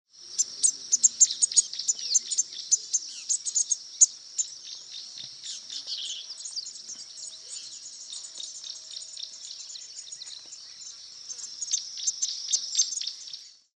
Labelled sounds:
Grey-headed Silverbill (Spermestes griseicapilla)